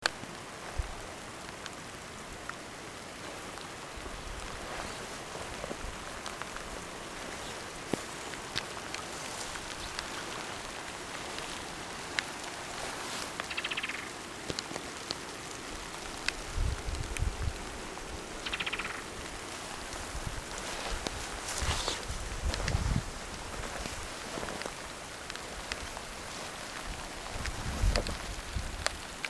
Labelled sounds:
Slaty Spinetail (Synallaxis brachyura)
- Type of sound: call
- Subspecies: nigrifumosa
- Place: El Limon, Olancho Department, Honduras
- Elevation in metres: 550
- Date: 2017-02-09 10:30